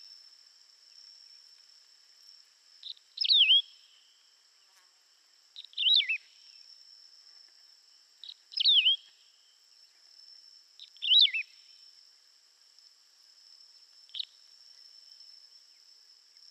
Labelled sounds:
Wedge-tailed Grass Finch (Emberizoides herbicola)